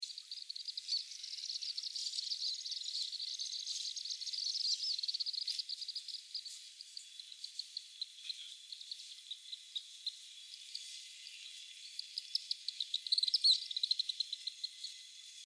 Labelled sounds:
American Black Swift (Cypseloides niger)
- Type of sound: call
- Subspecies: borealis
- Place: P.N. Cascada de Basaseachic, Chihuahua, Mexico
- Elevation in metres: 2100
- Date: 2021-08-13 07:50